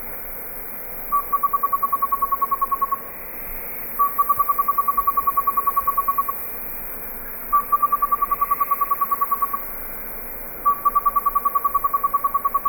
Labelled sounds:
Yellow-rumped Tinkerbird (Pogoniulus bilineatus)
- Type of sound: song